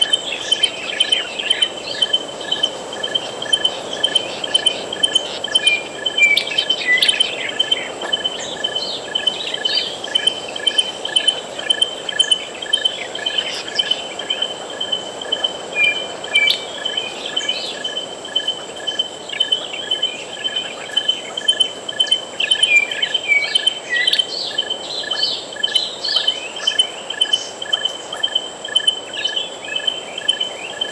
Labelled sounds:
Stierling's Wren-Warbler (Calamonastes stierlingi)
- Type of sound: song